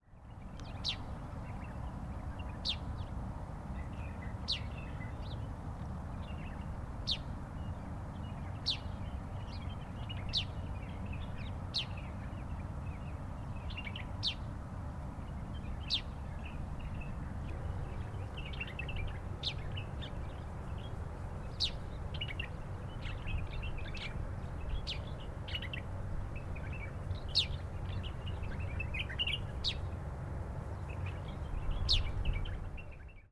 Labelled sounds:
Yellow-throated Sparrow (Gymnoris xanthocollis)
- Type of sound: call
- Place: Lulu Island, Abu Dhabi, United Arab Emirates
- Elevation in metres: 0
- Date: 2020-10-20 07:30
- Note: Apparent juvenile (?), perched openly on Salvadora bushes; calling and then flew